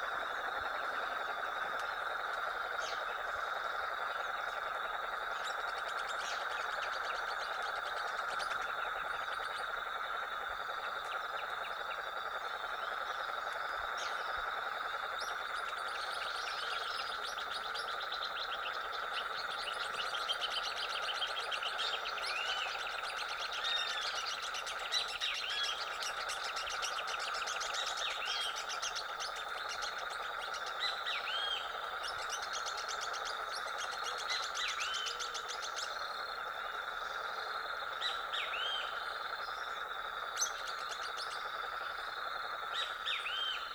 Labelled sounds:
Greater Ani (Crotophaga major)
- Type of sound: call